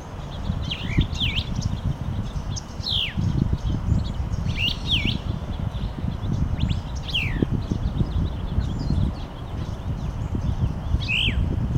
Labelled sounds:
Cassin's Vireo (Vireo cassinii)
- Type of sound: song